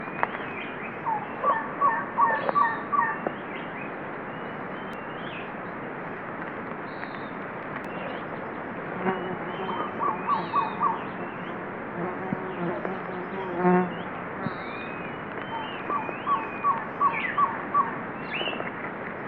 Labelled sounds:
Elegant Trogon (Trogon elegans)
- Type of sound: call
- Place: Carrie Nation Mine Trail, Santa Cruz County, Arizona, United States
- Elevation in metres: 1800
- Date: 2016-06-05 08:30
- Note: Low pass filter (2000Hz; 36dB rolloff). Amplified (40dB). About 15s removed between 1st and 2nd bouts